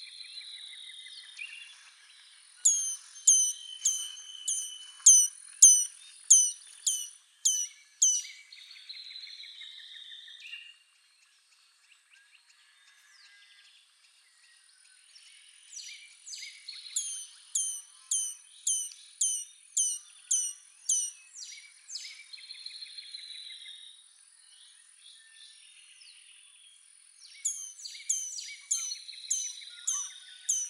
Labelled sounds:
Violet-crowned Hummingbird (Leucolia violiceps)
- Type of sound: song